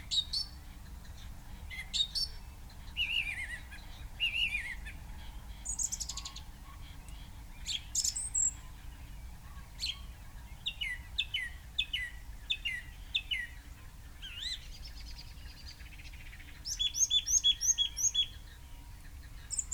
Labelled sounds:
Song Thrush (Turdus philomelos)
- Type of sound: song